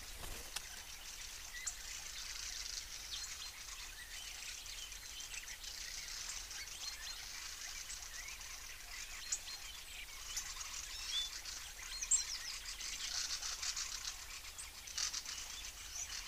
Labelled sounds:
Mistle Thrush (Turdus viscivorus)